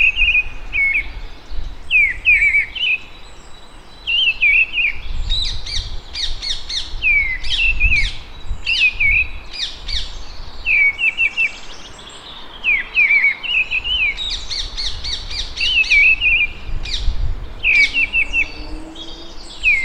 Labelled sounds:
Mistle Thrush (Turdus viscivorus)
- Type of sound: song